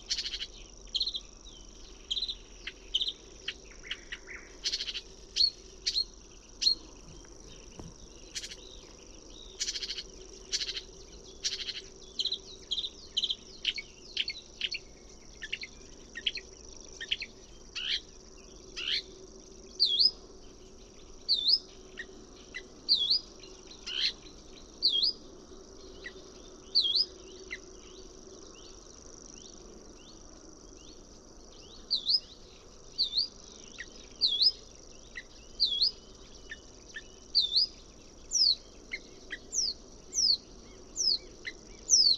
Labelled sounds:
Marsh Warbler (Acrocephalus palustris)